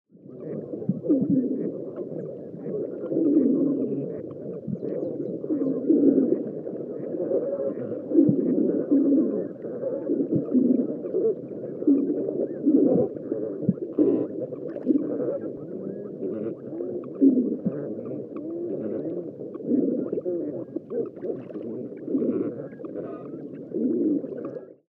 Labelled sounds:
Horned Coot (Fulica cornuta)
- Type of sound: call
- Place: Laguna near Lagunillas, Jujuy, Argentina
- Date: 2013-10-18 09:00